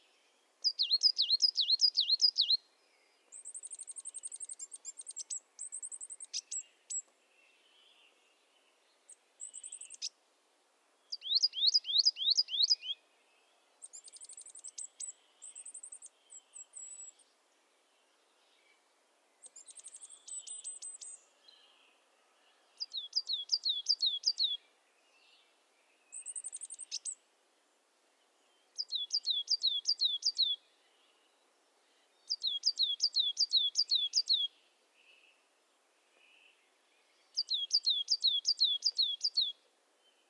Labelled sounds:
Coal Tit (Periparus ater)
- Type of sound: song
- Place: Askö, Västerås, Sweden
- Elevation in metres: 10
- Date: 2016-04-03 05:41